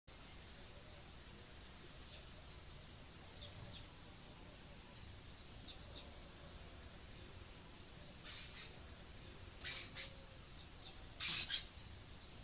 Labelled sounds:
Lesser Kestrel (Falco naumanni)
- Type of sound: call, flight call
- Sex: female, male
- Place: la lantejuela, sevilla, andalucía, Spain
- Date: 2016-03-17
- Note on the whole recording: Parte 1 de 15. Grabación realizada en una sala de un cortijo semiderrumbado en la que al menos se están disputando 4 huecos donde criar. En este momento las parejas se acaban de formar y se están haciendo con los sitios de nidificación, por lo cual hay frecuentes peleas. También se escuchan ceremonias de cortejo y cópulas. Una pareja de abubillas también ronda la zona, y algunas grajillas, éstas últimas desacostumbradamente silentes. La zona de la Lantejuela cuenta con bastantes cortijos en ruinas rodeados de olivar de secano y trigales que son un importante reducto para estos falcónidos